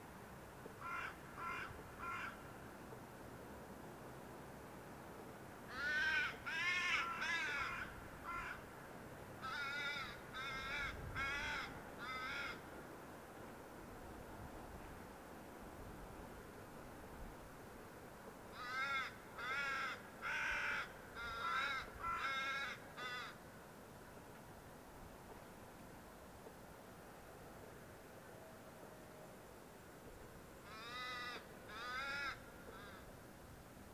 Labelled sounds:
Rook (Corvus frugilegus)
- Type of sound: call
- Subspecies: frugilegus
- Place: IJsselstein, IJsselstein, Utrecht, Netherlands
- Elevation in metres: 0
- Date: 2020-06-19 10:00